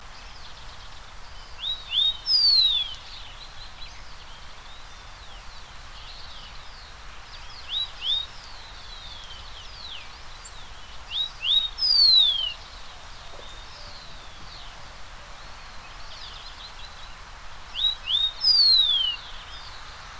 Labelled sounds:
Rufous-collared Sparrow (Zonotrichia capensis)
- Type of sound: song
- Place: Ocosingo road, Chiapas, Mexico
- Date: 2003-04-13 09:45
- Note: ID certainty 100%. (Archiv. tape 166 side B track 17 seq. A)